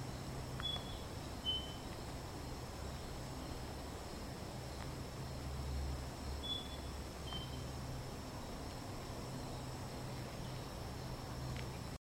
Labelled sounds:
Grey Whistler (Pachycephala simplex)
- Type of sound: call